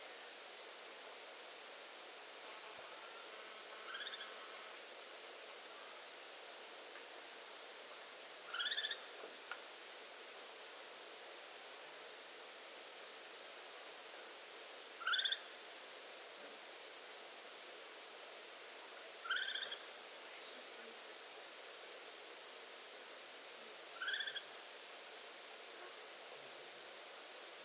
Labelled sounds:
Northern Hawk-Owl (Surnia ulula)
- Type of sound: flight call
- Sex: female, male
- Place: Straumsbukta SNI, Norway
- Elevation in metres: 10
- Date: 2015-02-04 04:00
- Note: Zoom H6 and Telinga stereo small parabola on tripod for all-night recording Background noise are elks feeding